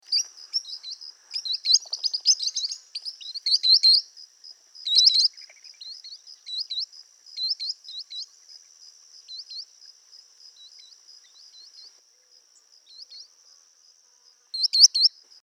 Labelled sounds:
Solitary Sandpiper (Tringa solitaria)
- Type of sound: flight call
- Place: San Simon Cienega, Cochise County, Arizona, United States
- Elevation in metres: 1100
- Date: 2022-09-02 07:46
- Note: three taking off from the marsh; migrants here